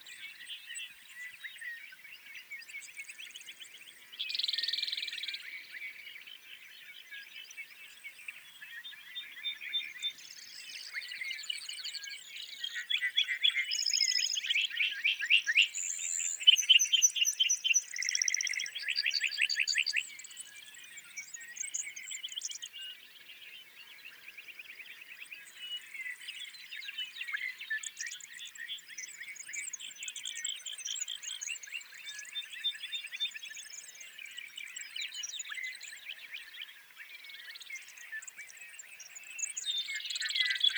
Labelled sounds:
Lark Bunting (Calamospiza melanocorys)